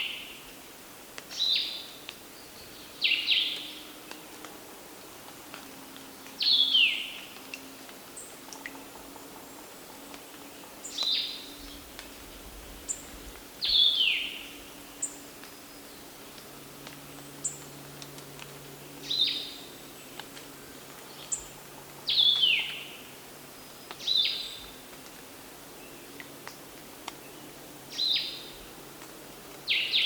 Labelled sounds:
Blue-headed Vireo (Vireo solitarius)